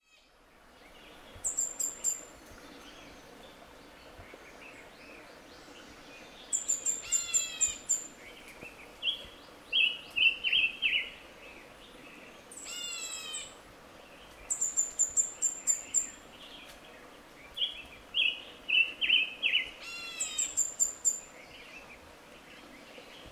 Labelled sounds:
Speckled Piculet (Picumnus innominatus)
- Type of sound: call
- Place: track to Yay Ayekan reservoir, near Kalaw, Myanmar
- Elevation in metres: 1400
- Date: 2016-04-04 11:00
- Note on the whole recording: Bird calling, giving thin 'ctitititititi' notes, from lower levels of tree. Unseen and unidentified bulbul annoyingly close